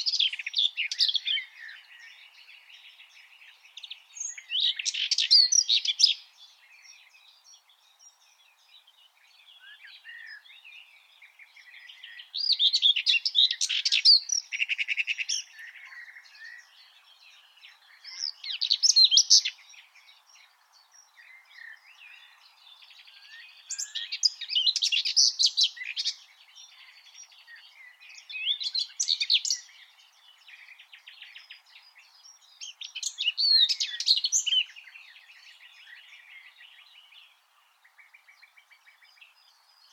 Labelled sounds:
Common Whitethroat (Curruca communis)
- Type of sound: song